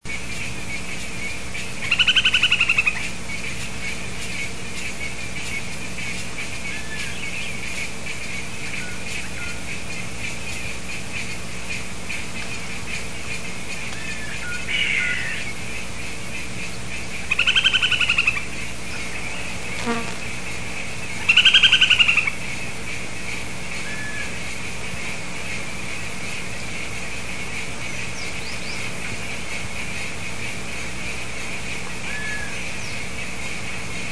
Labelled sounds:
Hook-billed Kite (Chondrohierax uncinatus)
- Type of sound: song
- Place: Barroquinha, Ceará State, Brazil
- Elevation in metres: 11
- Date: 2006-05-19 09:20